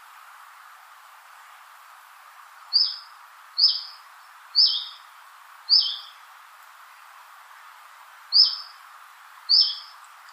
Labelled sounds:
Common Chiffchaff (Phylloscopus collybita)
- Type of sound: call